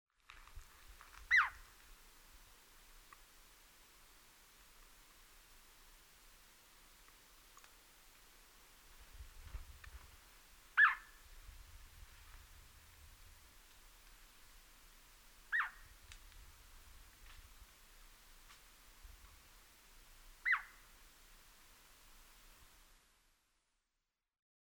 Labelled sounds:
Elf Owl (Micrathene whitneyi)
- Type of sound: alarm bark
- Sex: male
- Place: Cochise Stronghold, Dragoon Mountains, Cochise County, Arizona, United States
- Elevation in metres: 1500
- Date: 2017-04-06 22:10
- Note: Habitat: tall oak woodland in canyon bottom